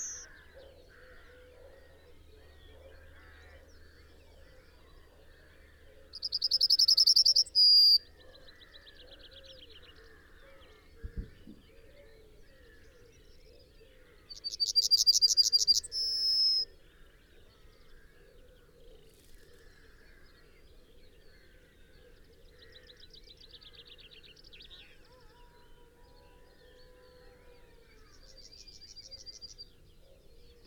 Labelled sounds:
Yellowhammer (Emberiza citrinella)
- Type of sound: song